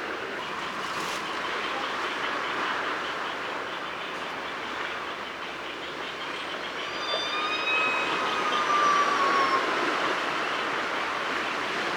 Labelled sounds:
Philippine Megapode (Megapodius cumingii)
- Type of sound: song